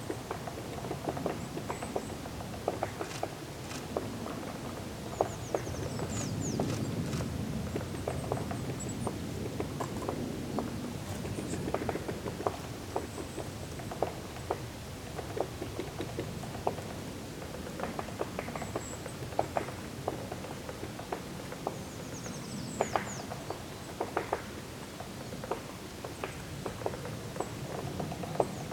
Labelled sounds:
Black Woodpecker (Dryocopus martius)
- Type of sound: call